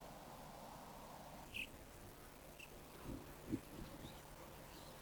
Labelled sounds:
Pectoral Sandpiper (Calidris melanotos)
- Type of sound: flight call
- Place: Doncaster District (near Hatfield), South Yorkshire, England, United Kingdom
- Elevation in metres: 0
- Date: 2016-09-06 19:00
- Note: Noise removal and amplified sound